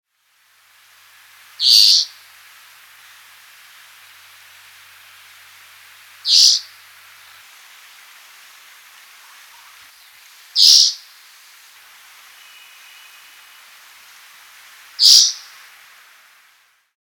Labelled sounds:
Spotted Forktail (Enicurus maculatus)
- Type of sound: call
- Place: Tongsa, Bhutan
- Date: 2000-03-14